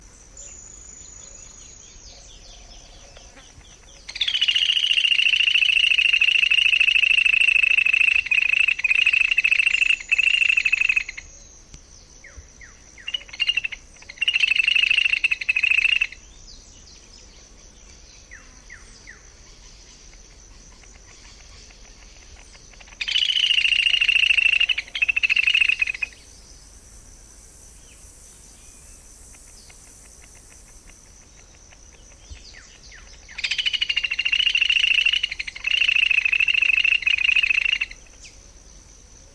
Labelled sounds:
Russet-crowned Crake (Rufirallus viridis)
- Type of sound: song
- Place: Reserva Ecológica de Guapiaçu, RJ, Brazil
- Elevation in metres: 30
- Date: 2010-04-09 07:07